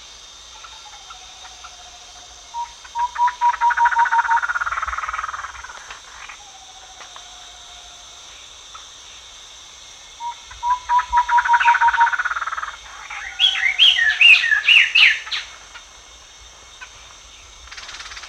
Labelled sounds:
Grey-hooded Babbler (Cyanoderma bicolor)
- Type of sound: song